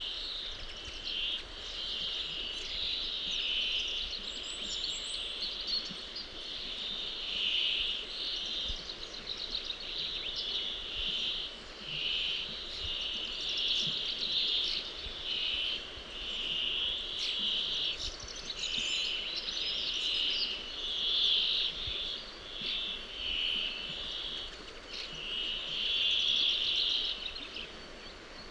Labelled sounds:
Brambling (Fringilla montifringilla)
- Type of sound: song
- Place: Bäcksjön, Umeå, Västerbottens län, Sweden
- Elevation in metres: 70
- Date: 2018-04-29 19:00